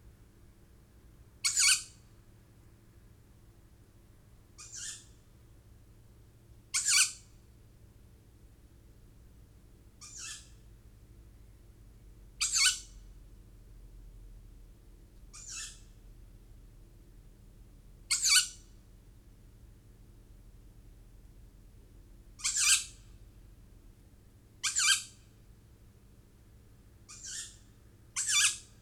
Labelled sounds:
Tawny Owl (Strix aluco)
- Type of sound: begging call